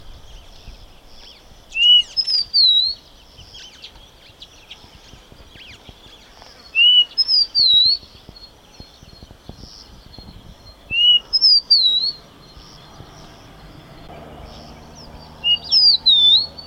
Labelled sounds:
Rufous-naped Lark (Mirafra africana)
- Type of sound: call
- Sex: male
- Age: adult
- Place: Praalhoek, Jagersfontein rd, Bloemfontein, Free State, South Africa
- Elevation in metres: 1400
- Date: 2020-12-23 08:00